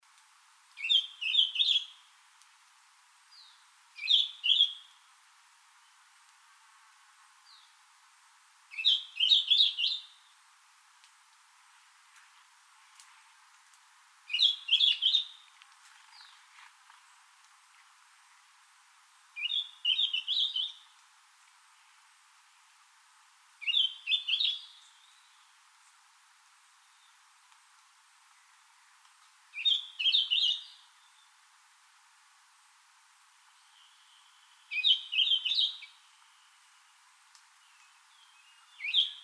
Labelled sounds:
Blue Bunting (Cyanocompsa parellina)
- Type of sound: song
- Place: Fellipe Puerta Carillo, QR, Mexico
- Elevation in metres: 100
- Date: 2005-12-23 10:30
- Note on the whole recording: A male blue bunting was singing while females hopped around. You can hear male flying to a different perch